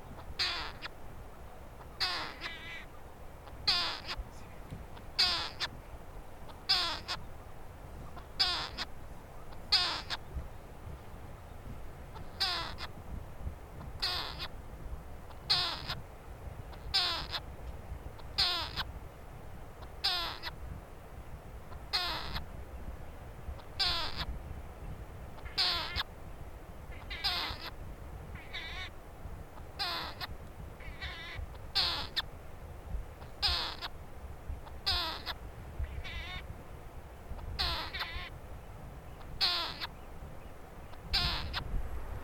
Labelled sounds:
European Storm Petrel (Hydrobates pelagicus)
- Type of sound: call